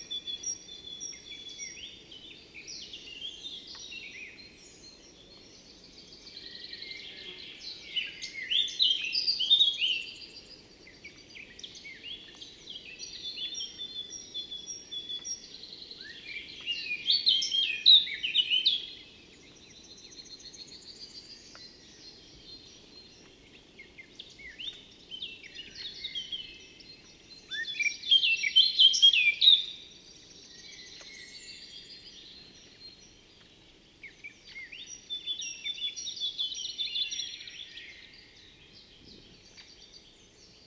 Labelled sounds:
Eurasian Blackcap (Sylvia atricapilla)